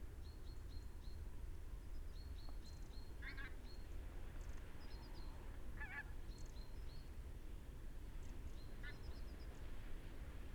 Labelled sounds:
Pink-footed Goose (Anser brachyrhynchus)